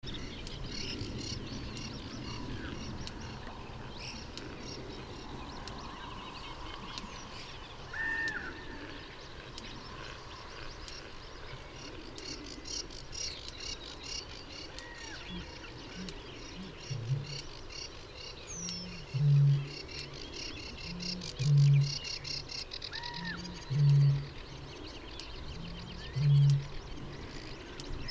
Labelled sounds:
Eurasian Penduline Tit (Remiz pendulinus)
- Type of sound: call
- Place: Ekerö, Stockholms län, Sweden
- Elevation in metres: 0
- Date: 2016-06-06 05:30
- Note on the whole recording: callsound at: 00:18, 00:31, 00:44, 01:11, 01:26, 01:38, 01:45, 01:52, 01:56, 02:03, 02:04